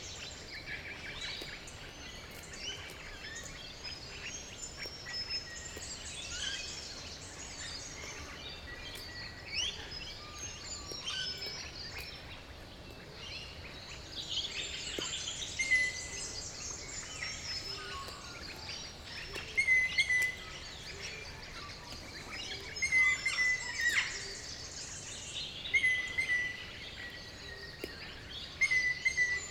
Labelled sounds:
Crimson Rosella (Platycercus elegans)
- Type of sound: call
- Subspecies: fleurieuensis
- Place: Horsnell Gully, Adelaide Hills Council, South Australia, Australia
- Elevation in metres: 280
- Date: 2021-12-25 05:30